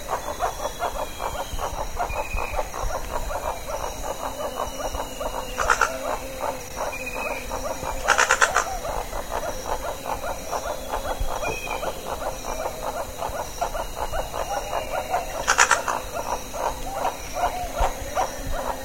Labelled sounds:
Black-throated Toucanet (Aulacorhynchus atrogularis)